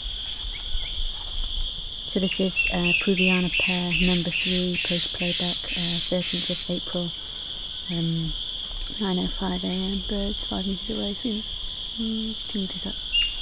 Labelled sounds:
Peruvian Warbling Antbird (Hypocnemis peruviana)
- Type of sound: song